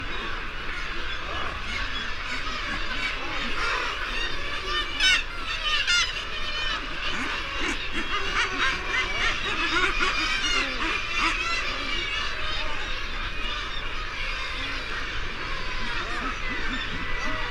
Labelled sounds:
Black-legged Kittiwake (Rissa tridactyla)
- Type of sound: call, flight call
- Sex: female, male
- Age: juvenile
- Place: Bempton Cliffs, Flamborough Head, Northumberland, United Kingdom
- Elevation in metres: 40
- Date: 2009-05-25 06:02
- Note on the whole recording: Kittiwake soundscape ... not filtered ... parabolic ... sounds from nesting ledges